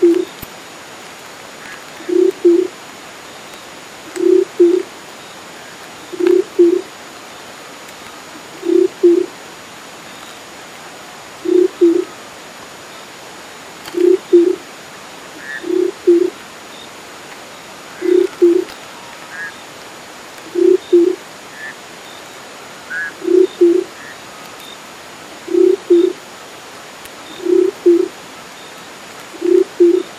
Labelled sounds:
Nacunda Nighthawk (Chordeiles nacunda)
- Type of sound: song